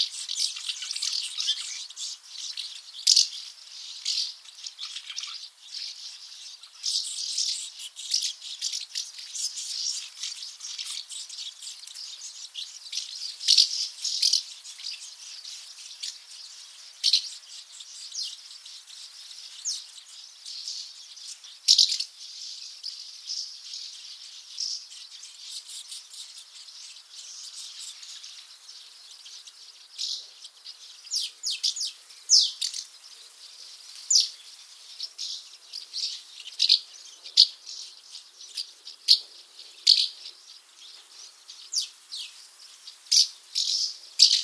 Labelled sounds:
Common House Martin (Delichon urbicum)